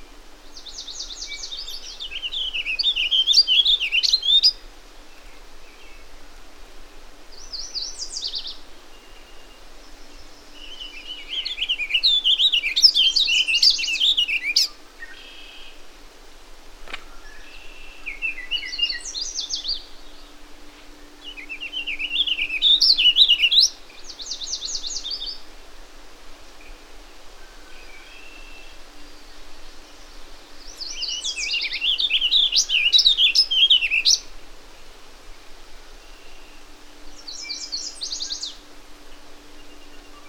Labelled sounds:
Warbling Vireo (Vireo gilvus)
- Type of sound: song